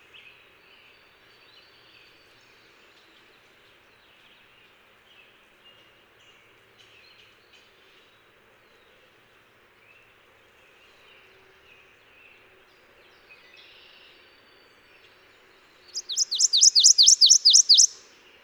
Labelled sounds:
Prothonotary Warbler (Protonotaria citrea)
- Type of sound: song